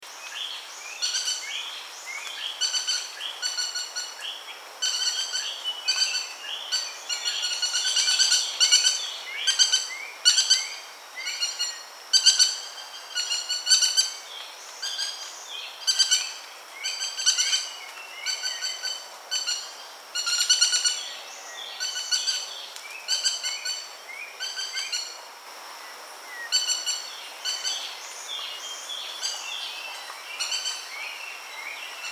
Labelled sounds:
Yellow-faced Flameback (Chrysocolaptes xanthocephalus)
- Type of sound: song
- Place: Mt Canlaon, Negros, Philippines
- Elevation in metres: 900
- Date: 2010-04-30